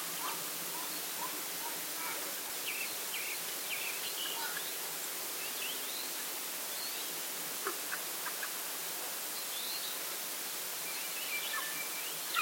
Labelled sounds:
Golden Eagle (Aquila chrysaetos)